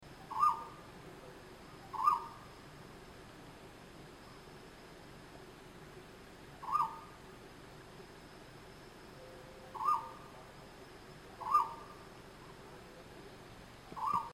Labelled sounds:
Necklaced Barbet (Psilopogon auricularis)
- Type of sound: call
- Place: Bach Ma National Park, Vietnam
- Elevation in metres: 1000
- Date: 2016-01-15 08:30
- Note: A bird calling from forest near the road